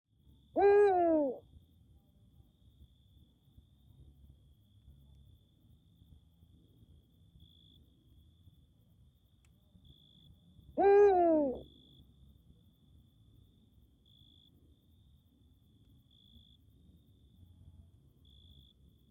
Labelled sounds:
Eurasian Eagle-Owl (Bubo bubo)
- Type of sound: song
- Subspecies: bubo
- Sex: male
- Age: adult
- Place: Otok Ciovo, Općina Trogir, Split-Dalmatia County, Croatia
- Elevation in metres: 200
- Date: 2022-08-26 03:00